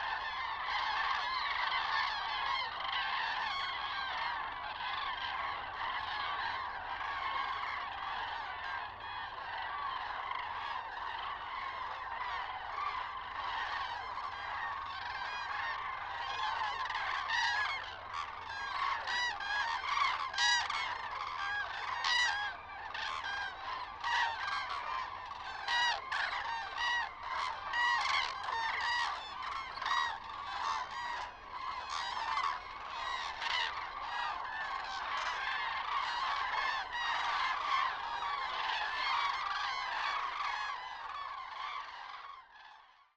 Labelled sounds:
Common Crane (Grus grus)